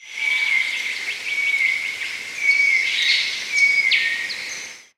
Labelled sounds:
Crested Shriketit (Falcunculus frontatus)
- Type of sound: song
- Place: Genowlan Rd, Glen Alice, New South Wales, Australia
- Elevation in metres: 320
- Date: 2014-11-04 08:30